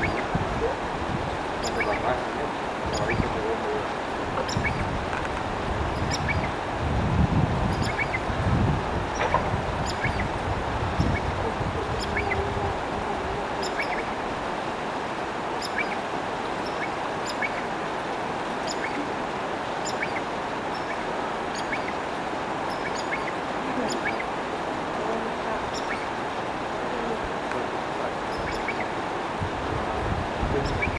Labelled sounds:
Groove-billed Ani (Crotophaga sulcirostris)
- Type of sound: song